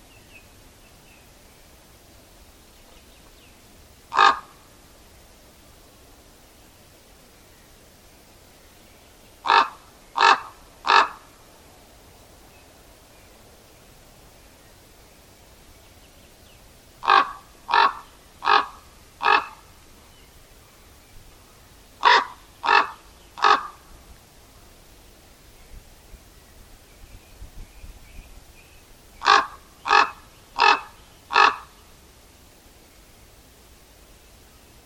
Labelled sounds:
Northern Raven (Corvus corax)
- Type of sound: call